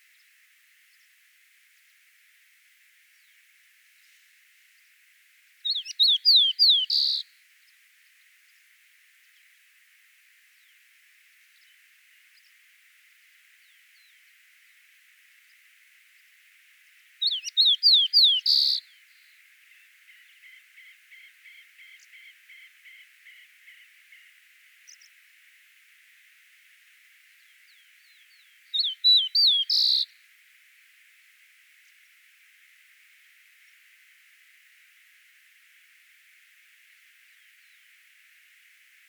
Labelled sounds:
Rufous-collared Sparrow (Zonotrichia capensis)
- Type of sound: song